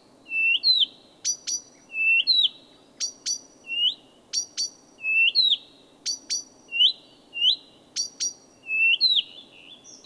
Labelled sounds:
Blyth's Reed Warbler (Acrocephalus dumetorum)